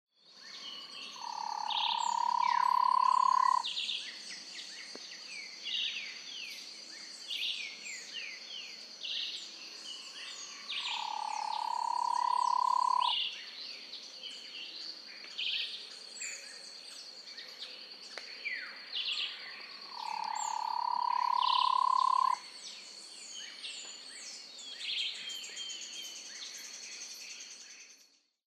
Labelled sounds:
White-breasted Tapaculo (Eleoscytalopus indigoticus)
- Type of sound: song
- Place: Fazenda montes claros, Sao Jose dos Campos, state of Sao Paulo, Brazil
- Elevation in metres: 700
- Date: 2014-11-09 06:30